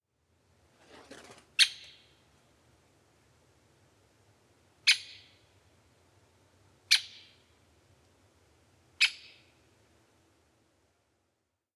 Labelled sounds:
Great Spotted Woodpecker (Dendrocopos major)
- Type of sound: call
- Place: Kåddis, Umeå, Västerbottens län, Sweden
- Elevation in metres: 60
- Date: 2022-08-24 06:30